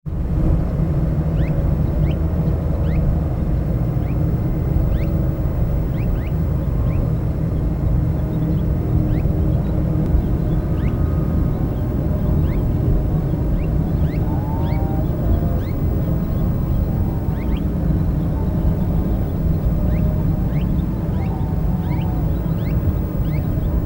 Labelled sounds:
Javan Plover (Charadrius javanicus)
- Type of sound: alarm call, call
- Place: Serangan island (south), Bali, Indonesia
- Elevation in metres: 0
- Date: 2015-10-20 14:00
- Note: call or alarm call of a pair of birds on the shore, with a young nearby. Background of megaphone (noisy parasailing activities in the Serangan channel since 2015)